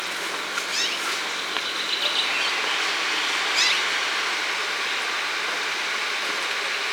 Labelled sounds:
Common Rosefinch (Carpodacus erythrinus)
- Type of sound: flight call
- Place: Листвянка (иркутский), Irkutsky District, Иркутская, Russian Federation
- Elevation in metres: 600
- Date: 2019-06-17 05:00